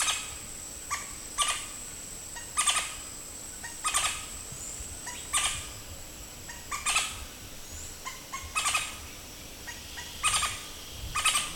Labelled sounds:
Crimson-crested Woodpecker (Campephilus melanoleucos)